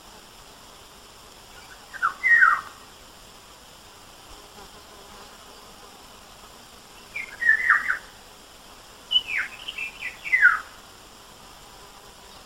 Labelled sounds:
Eurasian Golden Oriole (Oriolus oriolus)
- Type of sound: song